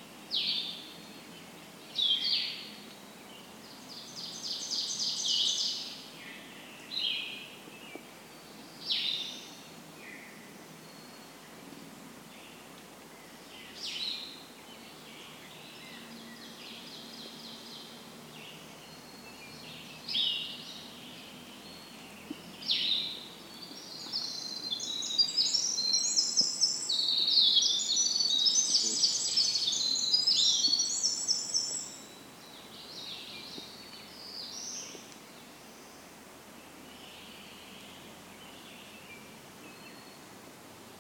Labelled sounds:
Winter Wren (Troglodytes hiemalis)
- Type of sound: song